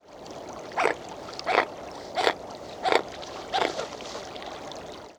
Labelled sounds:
Mute Swan (Cygnus olor)
- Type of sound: call
- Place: Blågrundsudden, Umeå, Västerbottens län, Sweden
- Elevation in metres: 0
- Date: 2019-10-14 10:30